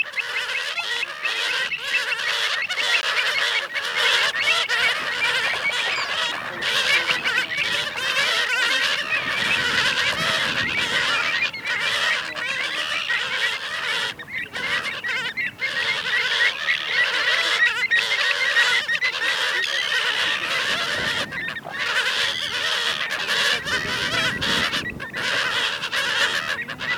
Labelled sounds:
Slender-billed Gull (Chroicocephalus genei)
- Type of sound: alarm call, call, flight call, anxiety call
- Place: Hyères, Var, Provence-Alpes-Côte d'Azur, France
- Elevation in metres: 0
- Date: 2017-06-23 09:00